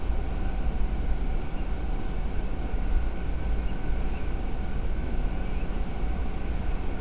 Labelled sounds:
Common Ringed Plover (Charadrius hiaticula)
- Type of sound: nocturnal flight call
- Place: Cimetière du Père Lachaise, France
- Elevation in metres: 90
- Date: 2023-05-11 05:07